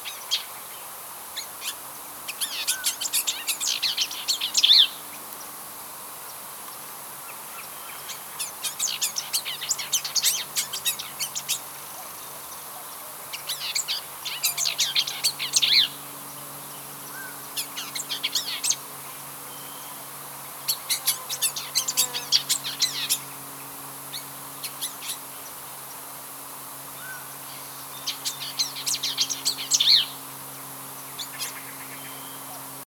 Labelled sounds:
Bell's Vireo (Vireo bellii)